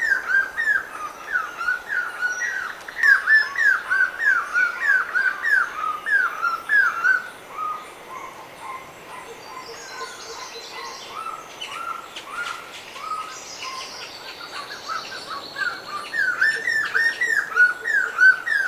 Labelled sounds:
Brown Mesite (Mesitornis unicolor)
- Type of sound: song